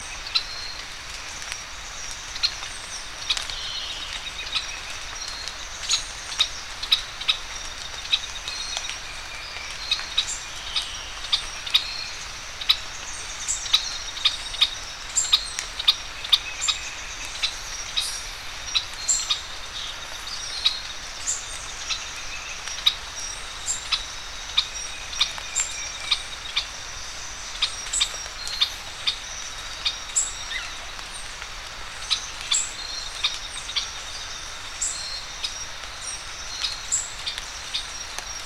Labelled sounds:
Bahia Spinetail (Synallaxis cinerea)
- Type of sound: song
- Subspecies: cinerea
- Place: Boa Nova humid area, Bahia, Brazil
- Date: 2004-02-05 05:30
- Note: ID certainty 100%. (Archiv. tape 307 side B track 6 seq. B)